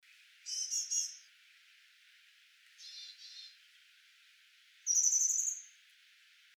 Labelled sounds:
White-bellied Erpornis (Erpornis zantholeuca)
- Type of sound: call
- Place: Shimentai, Yingde, Qingyuan Shi, Guangdong Sheng, China
- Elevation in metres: 190
- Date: 2010-03-26 15:04